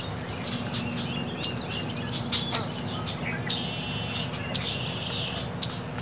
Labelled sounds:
American Yellow Warbler (Setophaga aestiva)
- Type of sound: call
- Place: Taylor Refuge, Cinnamonson, NJ, United States
- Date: 2002-06-18
- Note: smacking chips